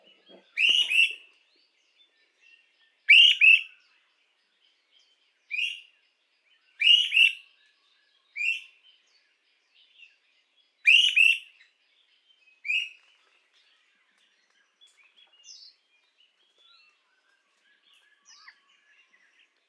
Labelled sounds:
Greater Necklaced Laughingthrush (Pterorhinus pectoralis)
- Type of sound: call
- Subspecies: picticollis
- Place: Pak Sha O, Sai Kung District, New Territories, Hong Kong, China
- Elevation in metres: 70
- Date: 2013-03-10 07:30
- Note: Two birds, initially perched then flew. Open evergreen broadleaf secondary woodland. 8dB NR, 12dB HP 500Hz